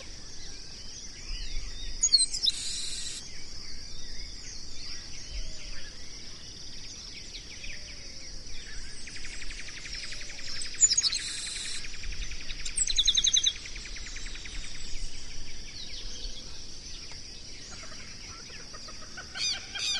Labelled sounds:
Chestnut-capped Blackbird (Chrysomus ruficapillus)
- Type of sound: song